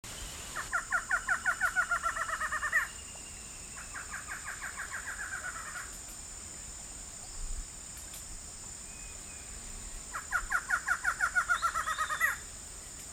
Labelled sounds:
Barred Antshrike (Thamnophilus doliatus)
- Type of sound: song
- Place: Centro de Investigación y Conservación de Río Los Amigos (CICRA), Peru
- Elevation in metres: 260
- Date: 2018-08-11 02:30